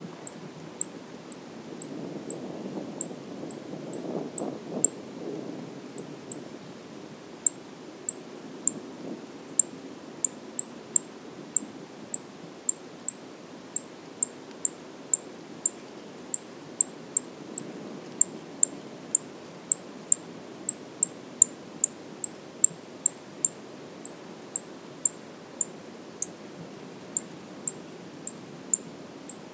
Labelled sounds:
Bell's Sparrow (Artemisiospiza belli)
- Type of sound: call
- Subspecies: belli
- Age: adult
- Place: Mile 0.75, Upper Big Tujunga Canyon Road, San Gabriel Mountains, Los Angeles County, California, United States
- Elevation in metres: 1100
- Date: 2020-01-20 15:40
- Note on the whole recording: Recorded at a range of about 7 meters in thick chaparral dominated by chamise in an area that burned in 2009. Equipment: Sony PCM-M10, Sennheiser ME62, and a Telinga 22 inch parabola hand-held. Edits: trimmed and normalized to -3 dB